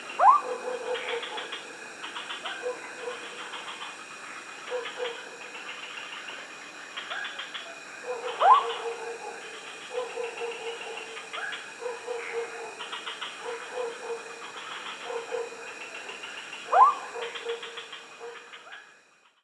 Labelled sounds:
Sunda Scops Owl (Otus lempiji)
- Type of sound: song
- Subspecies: lemurum
- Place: Sabah; Sepilok, Rainforest Discovery Centre (within 1km), Malaysia
- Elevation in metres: 10
- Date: 2017-12-24 17:49